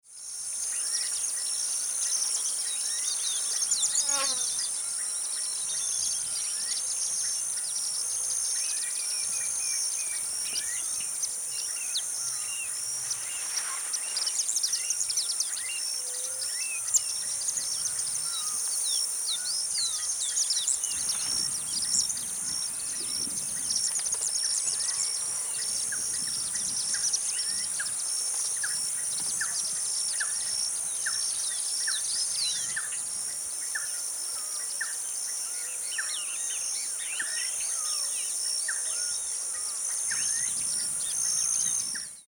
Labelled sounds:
Sick's Swift (Chaetura meridionalis)
- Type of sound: flight call
- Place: Awala-Yalimapo, digue, French Guiana
- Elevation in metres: 2
- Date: 2010-08-07
- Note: first recordings ever made for French Guiana, where a very rare vagrant